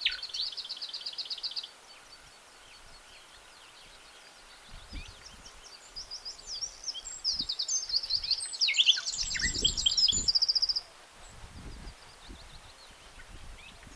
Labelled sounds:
Common Nightingale (Luscinia megarhynchos)
- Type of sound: song